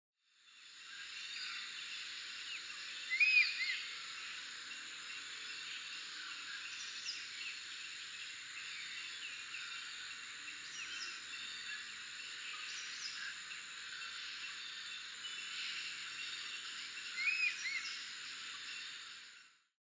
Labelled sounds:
Crested Serpent Eagle (Spilornis cheela)
- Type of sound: call
- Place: Kitulgala village area, Sri Lanka
- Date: 2016-03-21 10:00